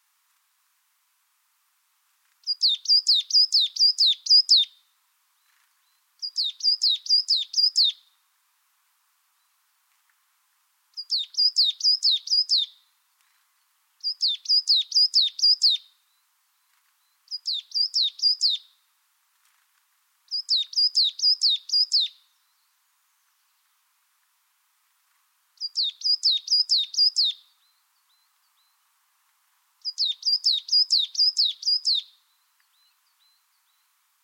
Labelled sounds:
Coal Tit (Periparus ater)
- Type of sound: song